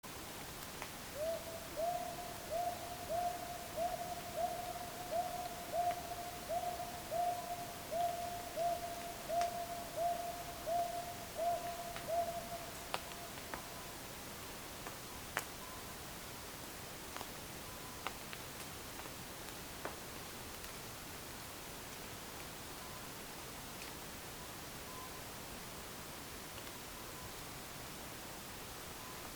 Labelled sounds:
Northern Boobook (Ninox japonica)
- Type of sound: song
- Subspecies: florensis
- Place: Linevichi, gorod Ussuriysk, Primorskiy kray, Russian Federation
- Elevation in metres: 120
- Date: 2015-06-20 02:30